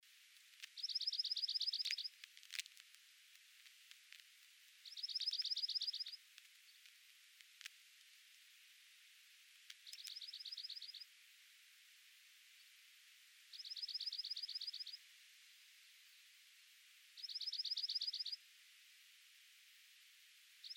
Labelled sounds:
Dark-eyed Junco (Junco hyemalis)
- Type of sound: song
- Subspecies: caniceps
- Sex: male
- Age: adult
- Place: Lamoille Canyon, Ruby Mountains, Nevada, United States
- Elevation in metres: 2900
- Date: 2018-06-11 09:23
- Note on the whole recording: worked its way up to the top of a 4m limber pine sapling; Island Lake; looked pure